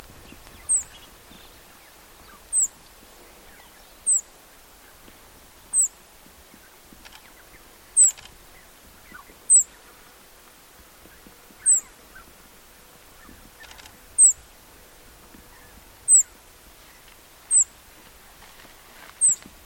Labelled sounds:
Godlewski's Bunting (Emberiza godlewskii)
- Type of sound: call
- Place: Haixi, Qinghai, China
- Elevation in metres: 3300
- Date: 2014-07-05 11:00